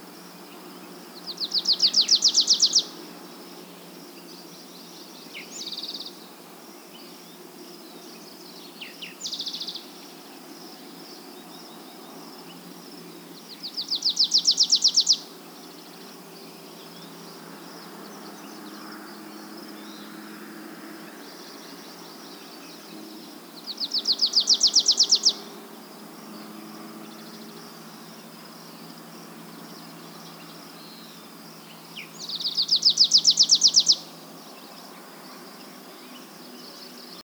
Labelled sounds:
Grace's Warbler (Setophaga graciae)
- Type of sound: song